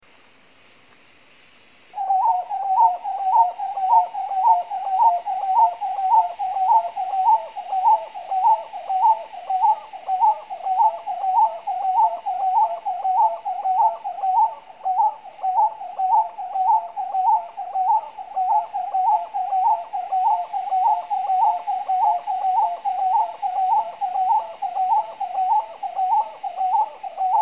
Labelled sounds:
Marbled Wood Quail (Odontophorus gujanensis)
- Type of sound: song
- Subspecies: castigatus
- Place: Las Cruces Biological Station, Puntarenas, Costa Rica
- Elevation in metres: 1200
- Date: 2019-02-13